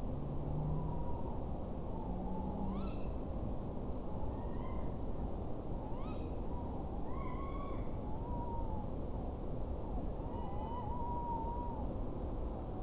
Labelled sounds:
Tawny Owl (Strix aluco)